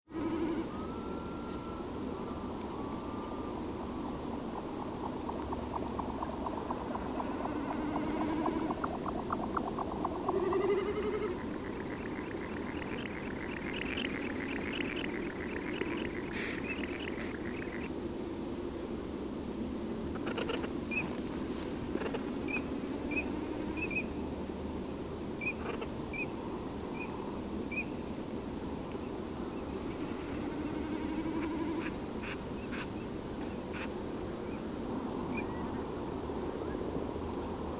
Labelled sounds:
Jack Snipe (Lymnocryptes minimus)
- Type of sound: song
- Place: Timaden. Årebolet, Tibro, Västergötland, Sweden
- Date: 2009-04-22
- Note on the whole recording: Same recording as XC42188 but increased sound level